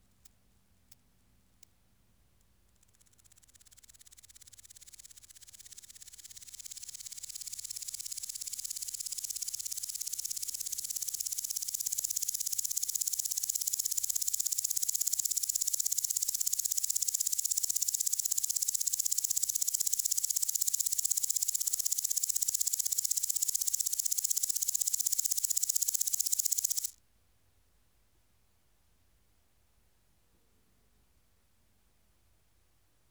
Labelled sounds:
Common Green Grasshopper (Omocestus viridulus)
- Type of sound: courtship song
- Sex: male
- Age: adult
- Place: Scheleberg near Wekeromse zand, Netherlands
- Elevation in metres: 25
- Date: 1993-07-04
- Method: studio recording
- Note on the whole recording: lijn-ingang, h.pass, m+v, balts, scheensch.v, 27,7°C, setting:7